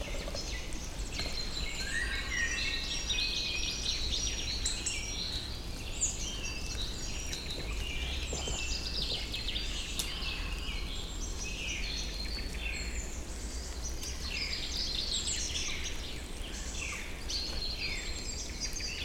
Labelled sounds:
Great Spotted Woodpecker (Dendrocopos major)